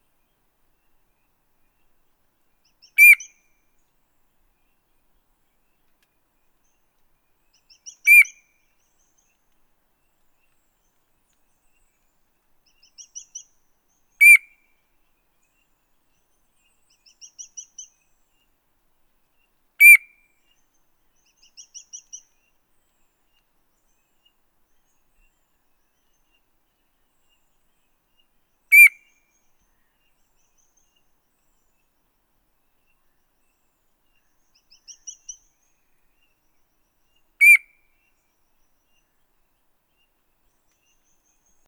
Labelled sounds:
Oxapampa Antpitta (Grallaria centralis)
- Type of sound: song